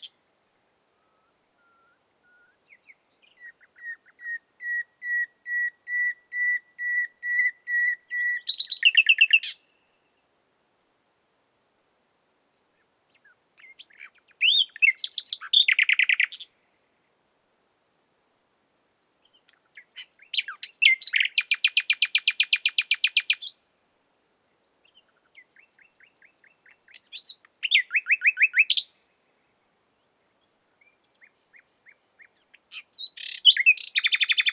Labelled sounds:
Common Nightingale (Luscinia megarhynchos)
- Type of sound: song